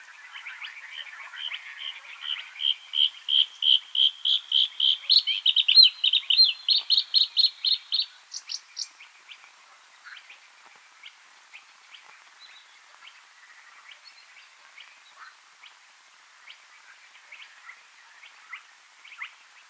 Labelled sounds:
Bluethroat (Luscinia svecica)
- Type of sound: song
- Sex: male
- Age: adult
- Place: Gmina Goniądz (near Goniądz), Mońki County, Podlaskie Voivodeship, Poland
- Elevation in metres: 110
- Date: 2022-05-09 20:30